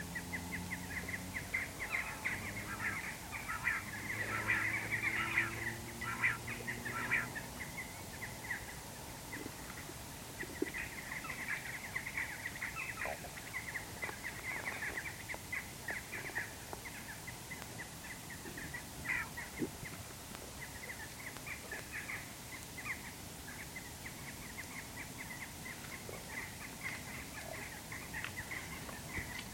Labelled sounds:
Common Quail (Coturnix coturnix)
- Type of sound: song